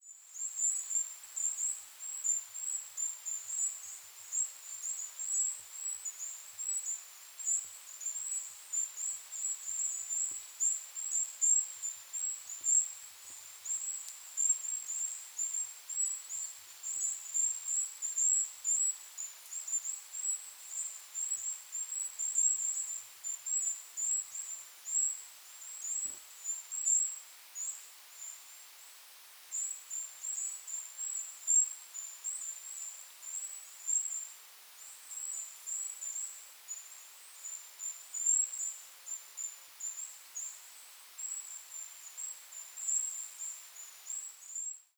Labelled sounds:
Goldcrest (Regulus regulus)
- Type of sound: call
- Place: Padakõrve, Peipsiääre Parish, Tartu maakond, Estonia
- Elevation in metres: 80
- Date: 2020-08-02 05:30